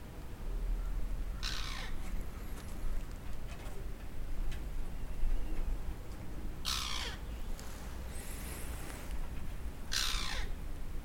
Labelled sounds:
Great Barbet (Psilopogon virens)
- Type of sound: call